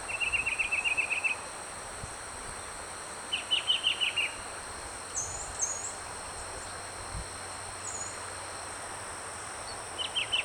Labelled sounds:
Tufted Titmouse (Baeolophus bicolor)
- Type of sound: song